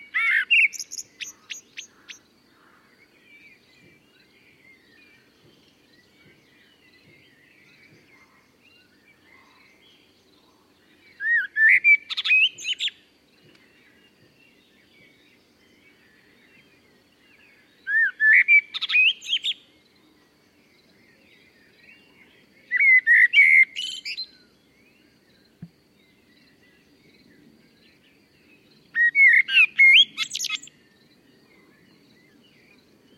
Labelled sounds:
Common Blackbird (Turdus merula)
- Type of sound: song